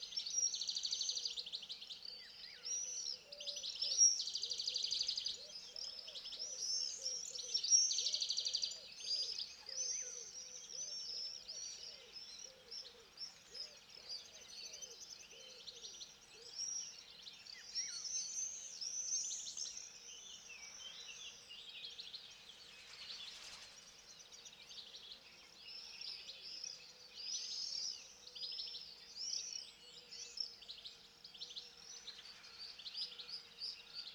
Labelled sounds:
Common Swift (Apus apus)
- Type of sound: flight call